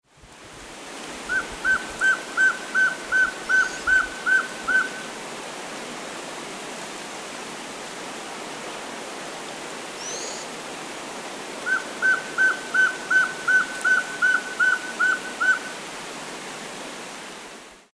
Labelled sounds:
Andean Pygmy Owl (Glaucidium jardinii)
- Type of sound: song
- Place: Fábrica De Ríos - Hacienda La Unión, Manizales, Caldas, Colombia @ (5.0591, -75.3902), Colombia
- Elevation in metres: 3600
- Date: 2019-12-19 17:30